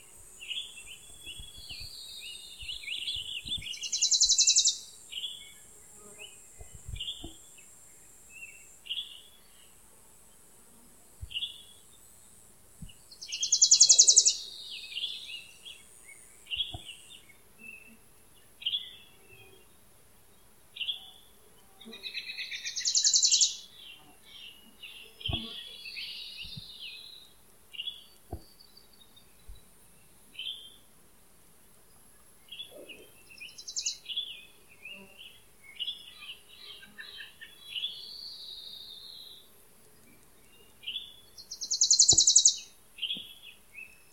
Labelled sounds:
Wilson's Warbler (Cardellina pusilla)
- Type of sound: song
- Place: White Salmon, Klickitat County, Washington, United States
- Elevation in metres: 650
- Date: 2018-06-20 08:30